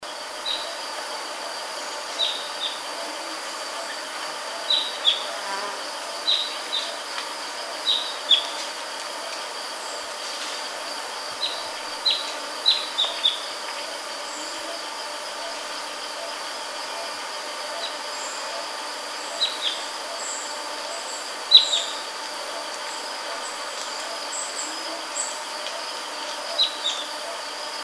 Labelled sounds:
Brown-winged Starling (Aplonis grandis)
- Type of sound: call
- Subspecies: macrura
- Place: Chupukama Ridge Guadalcanal 1320m, Solomon Islands
- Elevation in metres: 1320
- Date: 2015-09-15 09:22